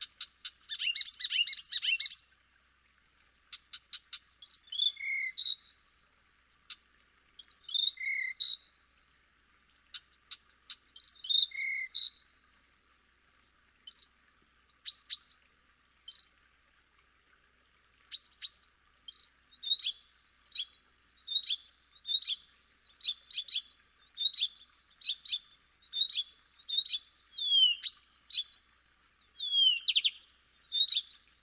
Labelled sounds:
Blyth's Reed Warbler (Acrocephalus dumetorum)
- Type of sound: song